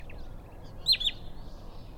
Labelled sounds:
Wood Sandpiper (Tringa glareola)
- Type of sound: call
- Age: adult
- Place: Latina, Province of Latina, Lazio, Italy
- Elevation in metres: 0
- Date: 2022-04-18 07:00